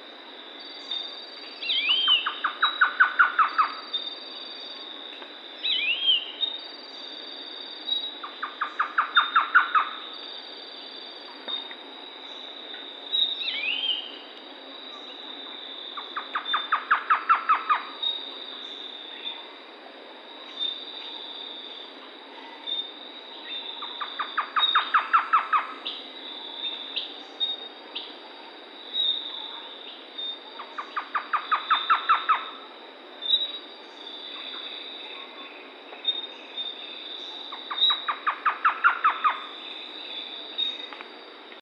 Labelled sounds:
Orange-breasted Trogon (Harpactes oreskios)
- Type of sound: song